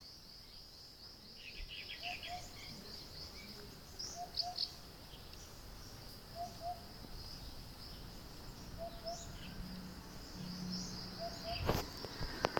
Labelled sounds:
Eurasian Hoopoe (Upupa epops)
- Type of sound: call
- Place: Sanya, Hainan, China
- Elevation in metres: 60
- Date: 2022-03-01 13:00